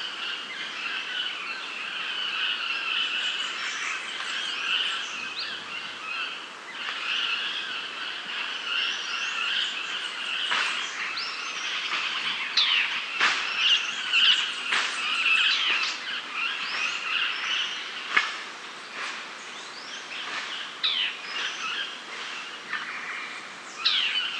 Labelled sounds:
Golden-tailed Parrotlet (Touit surdus)
- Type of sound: flight call